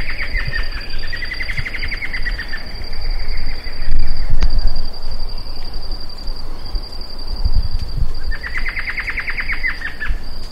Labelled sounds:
Large-billed Antwren (Herpsilochmus longirostris)
- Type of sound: song